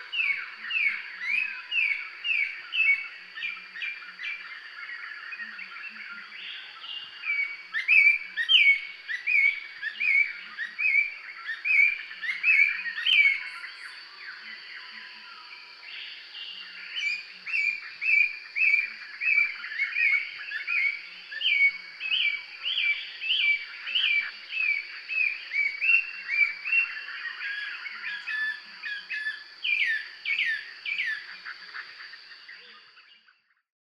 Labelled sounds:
African Thrush (Turdus pelios)
- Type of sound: song